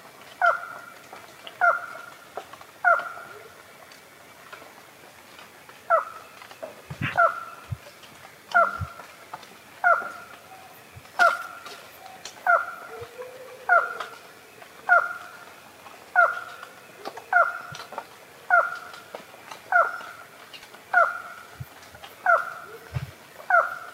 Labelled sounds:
Cryptic Forest Falcon (Micrastur mintoni)
- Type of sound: song